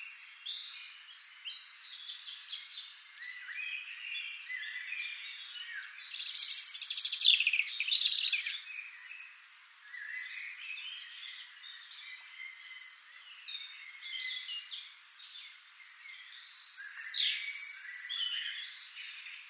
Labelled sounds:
European Robin (Erithacus rubecula)